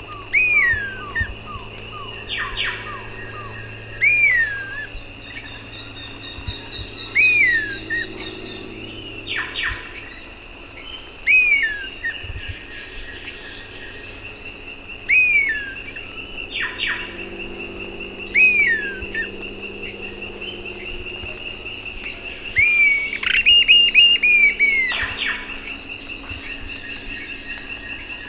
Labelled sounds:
Dusky-tailed Flatbill (Ramphotrigon fuscicauda)